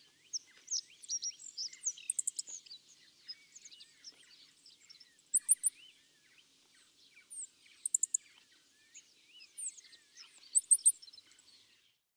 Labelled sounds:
Godlewski's Bunting (Emberiza godlewskii)
- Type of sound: call